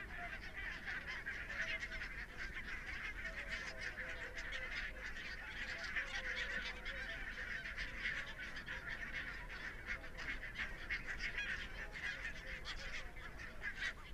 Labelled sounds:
Barnacle Goose (Branta leucopsis)